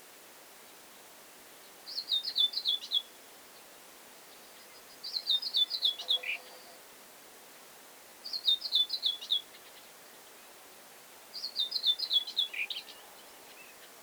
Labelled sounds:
Common Whitethroat (Curruca communis)
- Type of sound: song